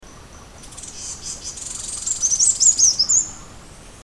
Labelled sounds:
Choco Vireo (Vireo masteri)
- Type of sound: call, song
- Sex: female, male
- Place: Cristal, Esmeraldas, Ecuador
- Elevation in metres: 1500
- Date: 2010-05-27 8:00